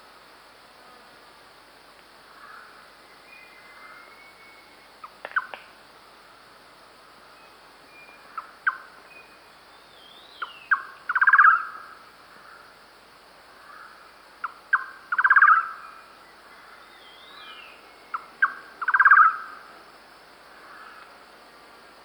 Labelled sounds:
Golden-naped Barbet (Psilopogon pulcherrimus)
- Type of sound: song